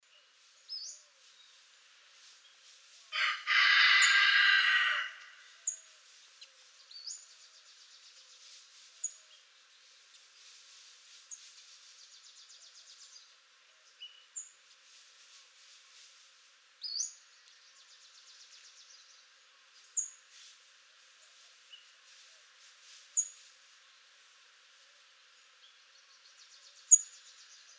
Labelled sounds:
Pacific-slope Flycatcher (Empidonax difficilis)
- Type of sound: call
- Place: Arroyo La Aduana, Álamos, Sonora, Mexico
- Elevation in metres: 500
- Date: 2016-03-25 07:16
- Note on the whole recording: individual(s) No 2 recorded today; different from the one recorded before, but unclear if both the fpn and mpn are coming from the same bird